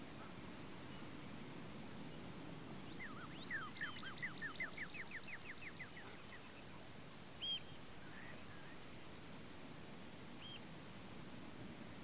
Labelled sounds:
Common Shelduck (Tadorna tadorna)
- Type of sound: nocturnal flight call
- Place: Coddstown, Wexford, County Wexford, Ireland
- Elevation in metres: 0
- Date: 2022-04-26 23:00